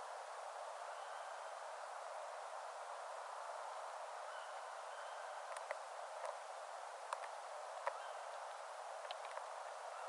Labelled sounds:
Tawny Owl (Strix aluco)
- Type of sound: call